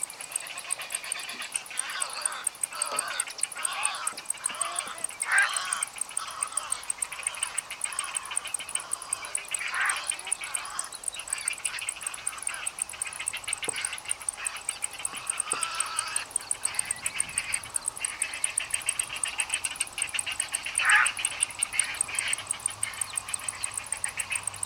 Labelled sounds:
Purple Heron (Ardea purpurea)
- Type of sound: call
- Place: Laguna de Pitillas, Navarre, Navarre, Spain
- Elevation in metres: 360
- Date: 2022-07-02 20:30
- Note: Dortoir mixte de héron cendré et pourpré au cœur d'une roselière